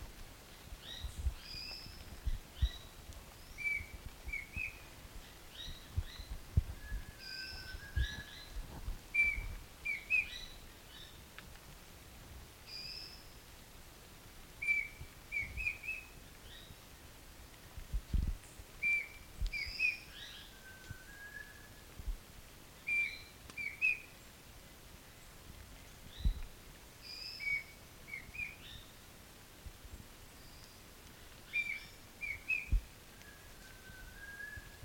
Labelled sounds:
Brown-banded Antpitta (Grallaria milleri)
- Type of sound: song